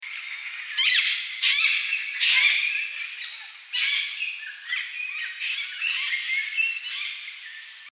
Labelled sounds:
Greater Vasa Parrot (Coracopsis vasa)
- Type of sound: call
- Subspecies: drouhardi
- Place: Ampijoroa Station, Ankarafonsika NP, Mahajanga Prov., Madagascar
- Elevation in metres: 120
- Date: 2010-11-22 9:03